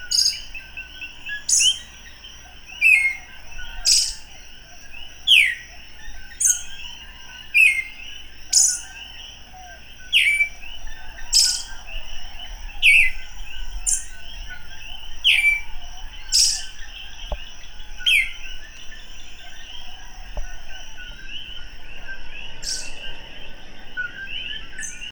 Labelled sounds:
Red-legged Thrush (Turdus plumbeus)
- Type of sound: song